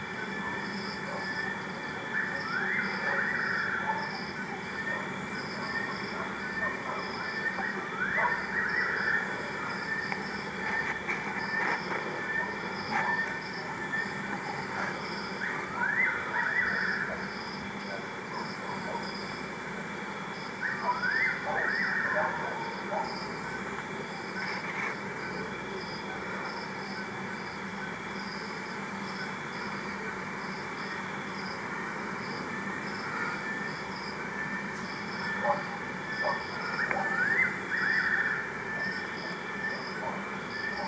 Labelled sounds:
Fiery-necked Nightjar (Caprimulgus pectoralis)